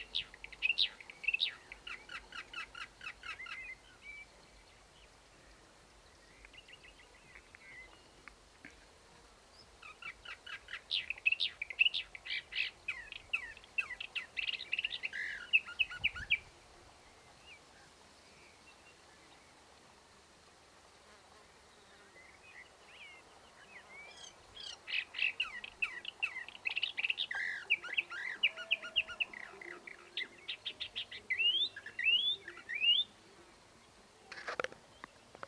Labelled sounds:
Eastern Orphean Warbler (Curruca crassirostris)
- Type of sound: song